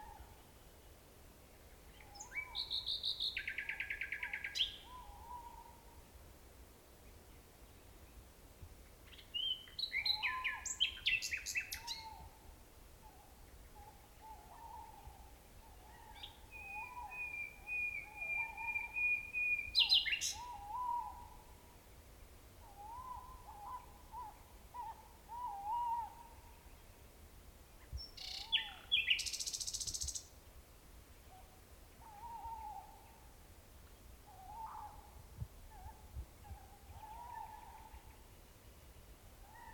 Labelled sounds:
Common Nightingale (Luscinia megarhynchos)
- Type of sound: song